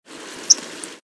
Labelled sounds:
White-throated Dipper (Cinclus cinclus)
- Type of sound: call
- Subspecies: aquaticus
- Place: Mizhhirs'kyi district, Zakarpats'ka oblast, Ukraine
- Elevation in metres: 750
- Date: 2016-01-01 12:00